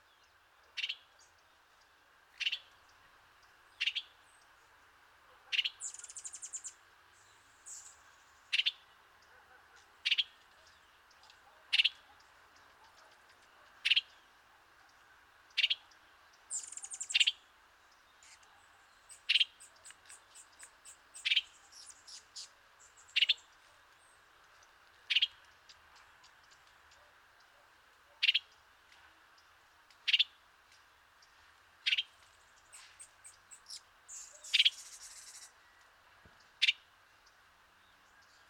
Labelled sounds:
Western Tanager (Piranga ludoviciana)
- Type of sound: call
- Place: San Pablo Etla, San Pablo Etla, Oaxaca, Mexico
- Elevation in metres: 1700
- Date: 2020-12-05 08:00